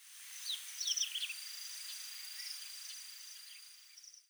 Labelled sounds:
Whistling Cisticola (Cisticola lateralis)
- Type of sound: song
- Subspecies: modestus
- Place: Mbuela, Kisantu, Bas-Congo, Congo (Democratic Republic)
- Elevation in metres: 550
- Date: 2017-03-26 08:30